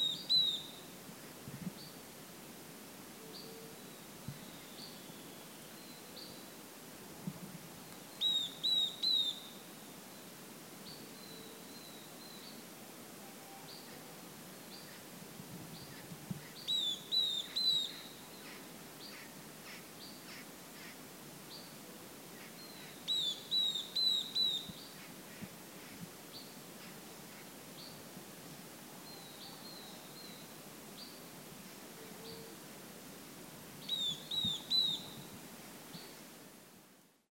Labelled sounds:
Southern Beardless Tyrannulet (Camptostoma obsoletum)
- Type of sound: song